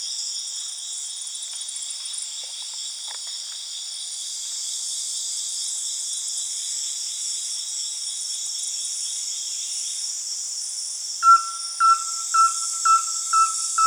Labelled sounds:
Rusty-belted Tapaculo (Liosceles thoracicus)
- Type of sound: song